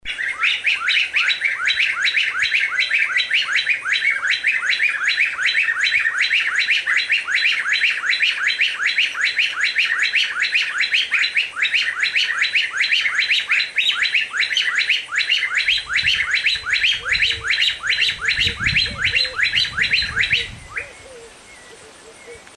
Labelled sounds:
Stone Partridge (Ptilopachus petrosus)
- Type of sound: song
- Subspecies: petrosus
- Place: Tujering, Gambia
- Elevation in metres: 30
- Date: 2008-11-14 10:16